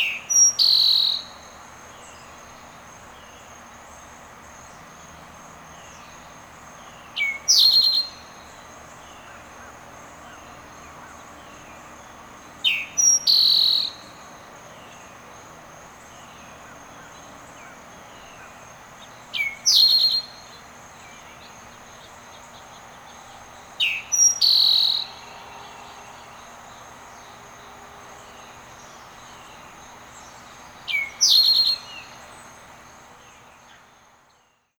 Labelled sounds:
Eastern Towhee (Pipilo erythrophthalmus)
- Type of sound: song